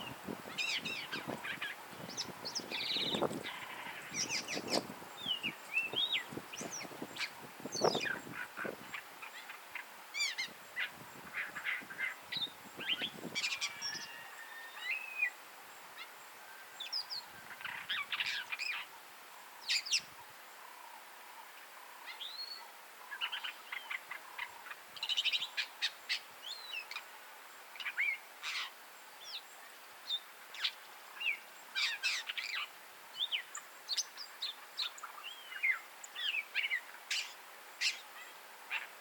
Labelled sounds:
Mocking Cliff Chat (Thamnolaea cinnamomeiventris)